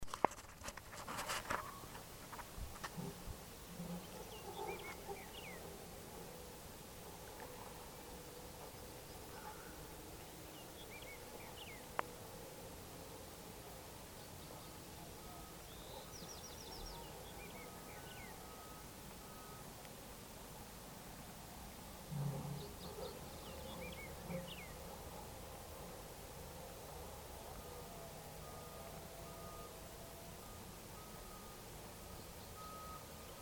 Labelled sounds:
Bewick's Wren (Thryomanes bewickii)
- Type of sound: song
- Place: Arizona (near Sedona), Yavapai County, Arizona, United States
- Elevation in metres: 1500
- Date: 2017-05-12 07:04
- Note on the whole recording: I am interested in what else is singing here besides a Bewick's Wren. Dry canyon with sparse brush, some small junipers and pines